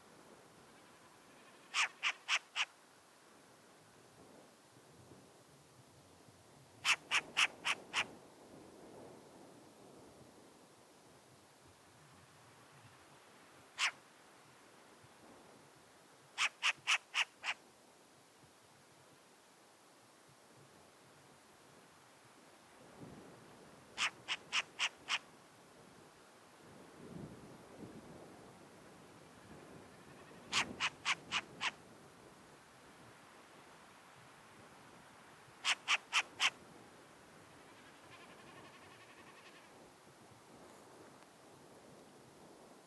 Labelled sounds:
Short-eared Owl (Asio flammeus)
- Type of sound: alarm call